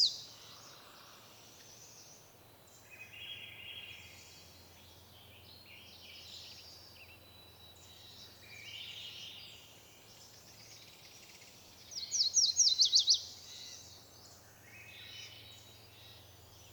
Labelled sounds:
American Yellow Warbler (Setophaga aestiva)
- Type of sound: song